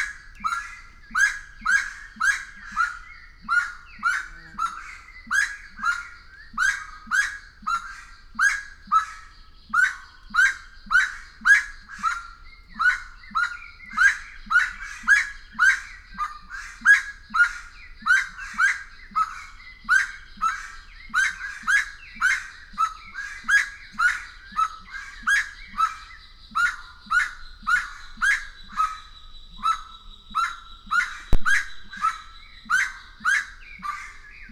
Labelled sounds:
Slaty-breasted Wood Rail (Aramides saracura)